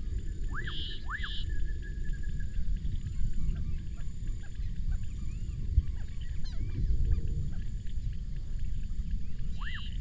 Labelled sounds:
Black-capped Donacobius (Donacobius atricapilla)